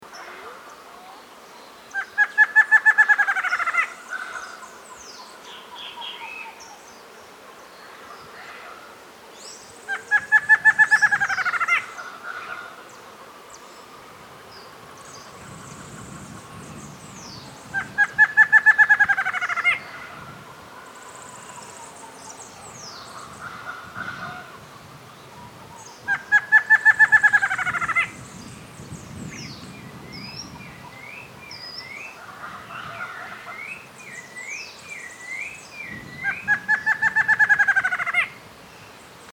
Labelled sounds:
Chestnut-backed Antshrike (Thamnophilus palliatus)
- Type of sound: song
- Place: Linhares, Linhares, Espírito Santo, Brazil
- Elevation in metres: 60
- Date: 2020-11-30 10:30